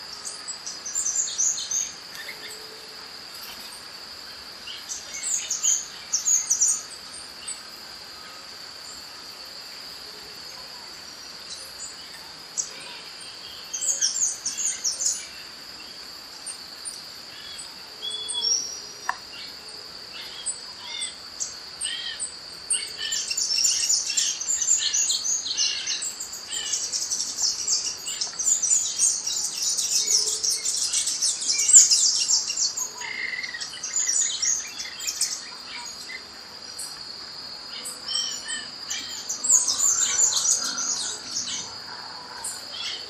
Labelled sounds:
Chestnut-vented Conebill (Conirostrum speciosum)
- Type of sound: song
- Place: Setor Samambaia, mata seca, perto da UFG-Agronomia, Goiânia-Goiás, Brazil
- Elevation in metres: 750
- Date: 2019-06-18 8:45